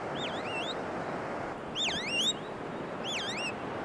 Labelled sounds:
Tristram's Starling (Onychognathus tristramii)
- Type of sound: flight call, song
- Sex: female, male
- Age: adult
- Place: المغسيل, محافظة ظفار, Oman
- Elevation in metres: 20
- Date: 2023-11-02 15:00
- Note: Calls or song in flight of a presumed couple. M & F have different call clearly indentifiable. Sound of Arabian sea in background. +6dB